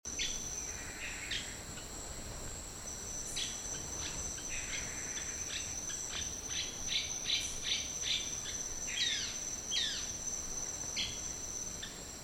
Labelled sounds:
Ochre-bellied Flycatcher (Mionectes oleagineus)
- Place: PNN Chiribiquete, cunaré- Amú, Colombia
- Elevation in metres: 350
- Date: 2001-01-02